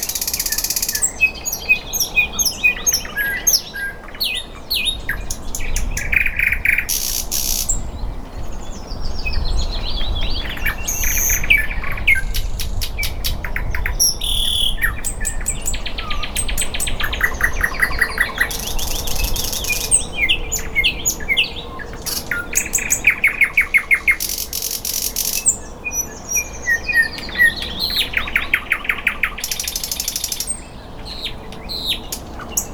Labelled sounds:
Thrush Nightingale (Luscinia luscinia)
- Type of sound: song